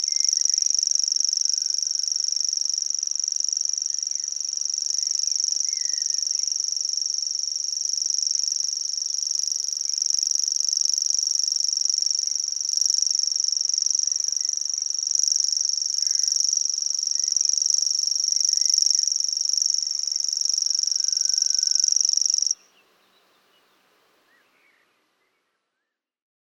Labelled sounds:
Common Grasshopper Warbler (Locustella naevia)
- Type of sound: song